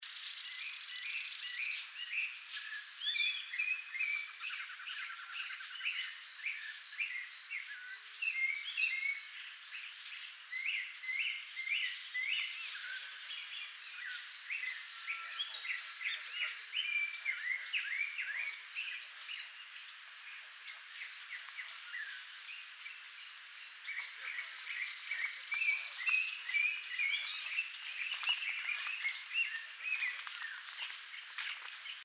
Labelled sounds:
Clay-colored Thrush (Turdus grayi)
- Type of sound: call, song
- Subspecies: grayi
- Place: Paval, Chiapas, Mexico
- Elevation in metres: 500
- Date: 2015-03-28 17:07
- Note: Phillips 1991 p. 68 gives Mapastepec for this subspecies, leaving it very close to linnaei at El Triunfo; not sure what is going on, and I did not know enough at the time to examine them closely